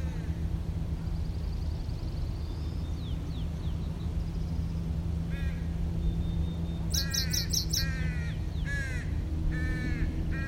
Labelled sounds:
Spotted Towhee (Pipilo maculatus)
- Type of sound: song